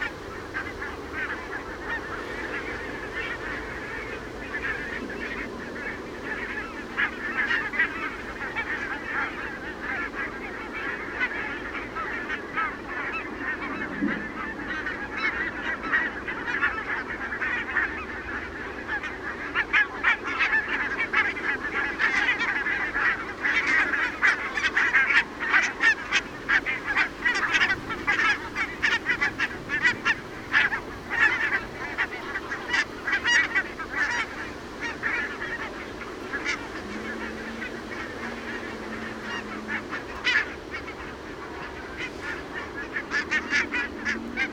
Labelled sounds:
Barnacle Goose (Branta leucopsis)
- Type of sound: flight call